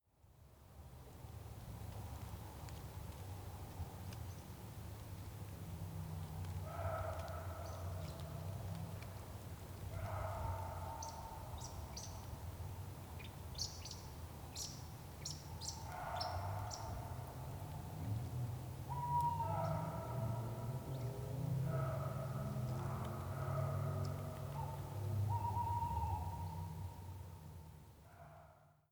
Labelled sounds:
Eurasian Woodcock (Scolopax rusticola)
- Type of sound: flight call
- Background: Tawny Owl (Strix aluco), Roe Deer (Capreolus capreolus)
- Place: Naturpark Stromberg-Heuchelberg, Baden-Württemberg, Germany
- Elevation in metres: 300
- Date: 2021-05-09 21:51
- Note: Roding area of Eurasian Woodcock Scolopax rusticola in mixed forest. Recording starts with distant approach of singing / calling Woodcock(s). Extract of XC660997. Equipment: Sony PCM-D100